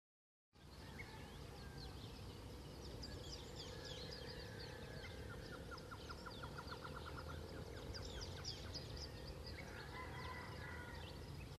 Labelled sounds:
Citreoline Trogon (Trogon citreolus)
- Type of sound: song
- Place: San Patricio, Cihuatlán, Jalisco, Mexico
- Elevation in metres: 50
- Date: 2020-05-03 08:00